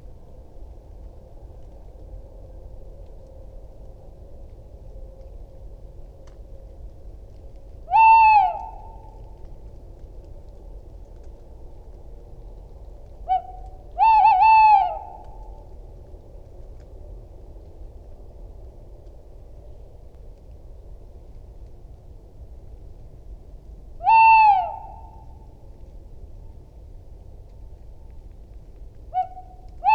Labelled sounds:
Tawny Owl (Strix aluco)
- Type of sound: song